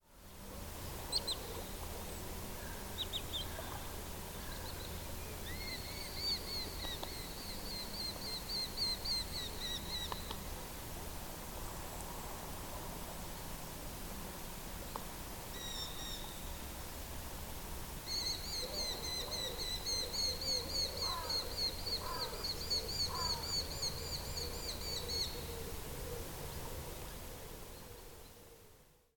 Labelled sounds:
Eurasian Hobby (Falco subbuteo)
- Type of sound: begging call, call
- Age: juvenile
- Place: Hällögern; Västerbotten, Sweden
- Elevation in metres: 0
- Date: 2021-07-26 04:30
- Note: Passive recording with Audiomoth 1.2 and Clippy Mic